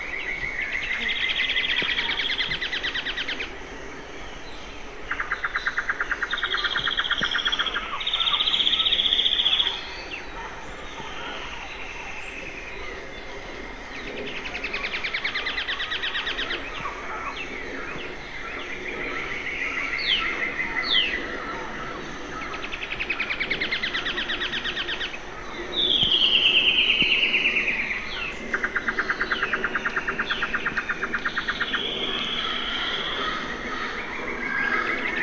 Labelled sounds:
White-flanked Antwren (Myrmotherula axillaris)
- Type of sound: song
- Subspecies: axillaris
- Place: Lower Rio Caura area, Bolivar 50 -, Venezuela
- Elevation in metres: 100
- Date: 1997-03-24 06:30